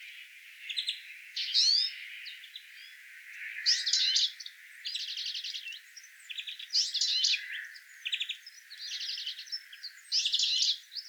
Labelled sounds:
Twite (Linaria flavirostris)
- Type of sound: song
- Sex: male
- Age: adult
- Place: Straumsbukta SNI, Norway
- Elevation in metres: 10
- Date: 2021-04-25 12:00
- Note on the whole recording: Mixpre3 II